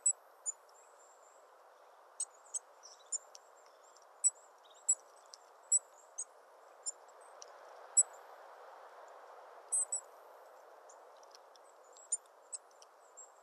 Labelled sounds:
Willow Tit (Poecile montanus)
- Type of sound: call